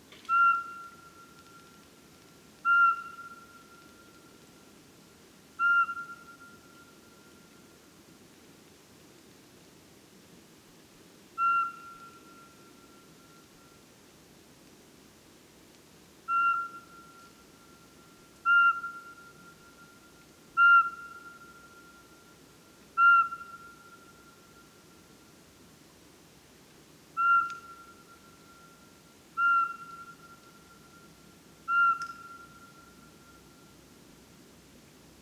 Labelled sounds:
Eurasian Pygmy Owl (Glaucidium passerinum)
- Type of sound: song